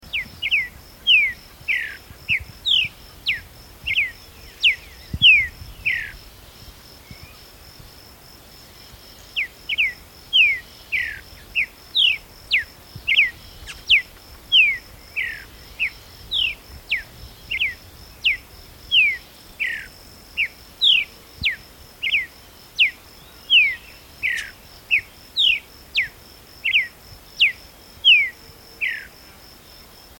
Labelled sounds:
Streaked Saltator (Saltator striatipectus)
- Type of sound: song
- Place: El Valle, Cocle Province, Panama
- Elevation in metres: 600
- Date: 2007-06-05 8:00